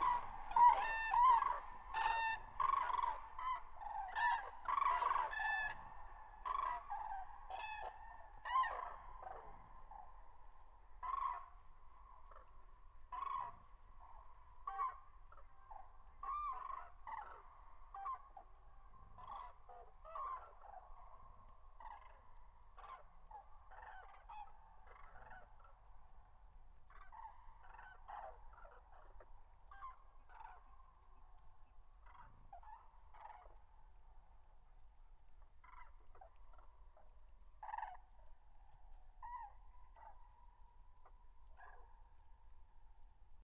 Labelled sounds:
Common Crane (Grus grus)